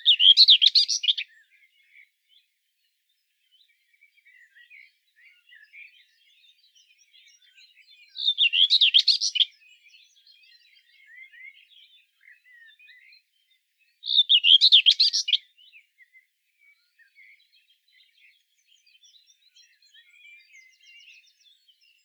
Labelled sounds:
Common Whitethroat (Curruca communis)
- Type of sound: song